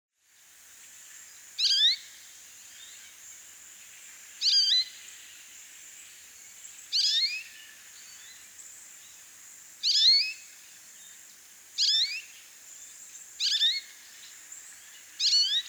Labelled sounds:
American Goldfinch (Spinus tristis)
- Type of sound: call, flight call
- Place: Tosohatchee Wildlife Management Area, Orange County, Florida, United States
- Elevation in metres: 10
- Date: 2014-03-04 09:42
- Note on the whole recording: flight call at end